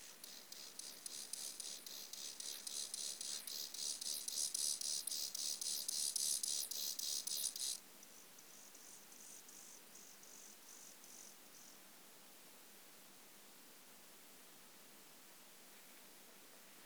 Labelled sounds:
Chorthippus mollis
- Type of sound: calling song